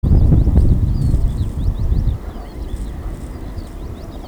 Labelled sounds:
Upland Sandpiper (Bartramia longicauda)
- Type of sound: flight call
- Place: Sheringham, North Norfolk District, Norfolk, England, United Kingdom
- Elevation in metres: 5
- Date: 2019-05-26 14:00